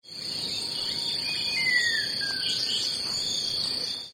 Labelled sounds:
Long-tailed Manakin (Chiroxiphia linearis)
- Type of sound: song
- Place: Los Tarrales, Guatemala
- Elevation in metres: 800
- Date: 2011-04-18 07:00
- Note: Moist evergreen forest. Typical of various whistle combinations heard